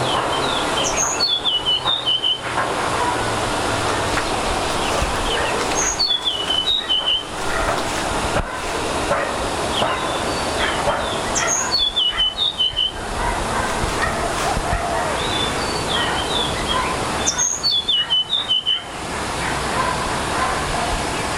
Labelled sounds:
Hainan Blue Flycatcher (Cyornis hainanus)
- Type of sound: song